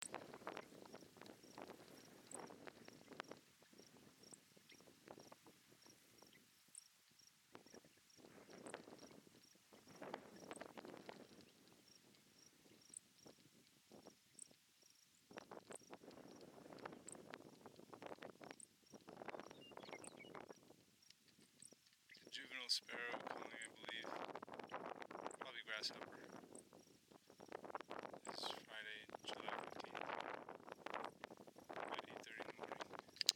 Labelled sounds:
Grasshopper Sparrow (Ammodramus savannarum)
- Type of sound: call
- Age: juvenile
- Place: Soapstone Prairie Natural Area Pronghorn Loop, Larimer County, Colorado, United States
- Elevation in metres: 1900
- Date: 2016-07-15 08:00